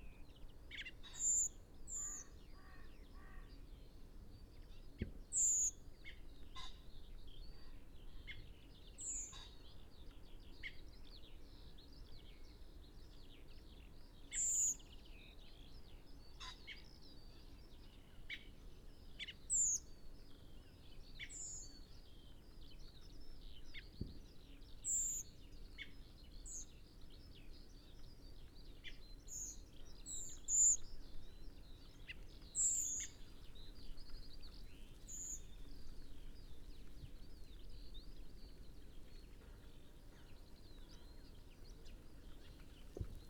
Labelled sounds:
Redwing (Turdus iliacus)